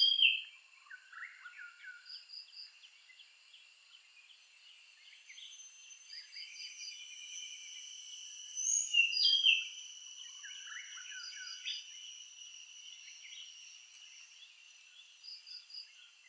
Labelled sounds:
Hainan Blue Flycatcher (Cyornis hainanus)
- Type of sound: song